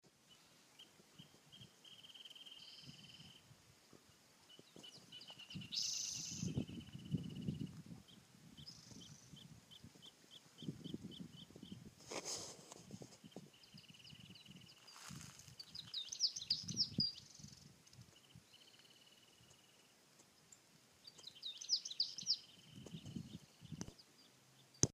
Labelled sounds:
Bell's Sparrow (Artemisiospiza belli)
- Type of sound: song
- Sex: male
- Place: Blue Ridge Road between mile markers 7.1 and 7.2, Solano County, California, United States
- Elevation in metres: 750
- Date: 2016-03-22 07:30
- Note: Bell's Sparrow pair reported between mile markers 7.1 and 7.2 on Blue Ridge Road in Mix Canyon. The habitat was chamise and manzanita chaparral mixed with oak woodland. Male sparrow immediately perched high and visible in shrub when playback was called and began singing. Female hid in shrub nearby. All bird species were singing in the early morning chorus (Wrentits, Spotted Towhees and California Thrashers most prominent). Weather was sunny, clear with a light breeze